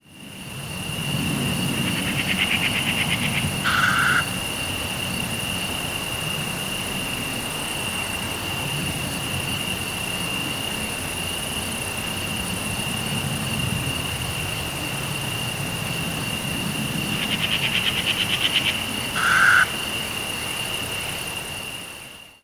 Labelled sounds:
Western Barn Owl (Tyto alba)
- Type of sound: call
- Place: Marjal dels Moros (Sagunt), Valencia, Comunidad Valenciana, Spain
- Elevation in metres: 0
- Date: 2020-06-10 21:53
- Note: Entorno de campos abandonados con árboles y arbustos aislados, en el perímetro del marjal